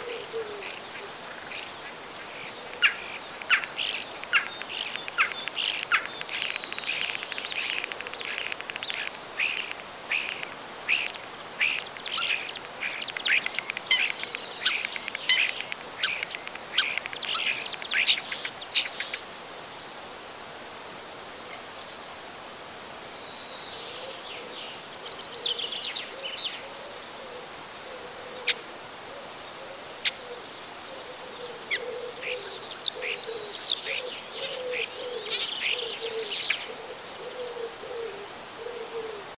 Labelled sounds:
Common Starling (Sturnus vulgaris)
- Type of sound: song